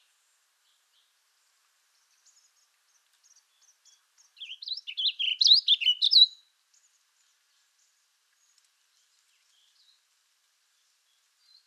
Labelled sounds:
Warbling Vireo (Vireo gilvus)
- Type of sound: song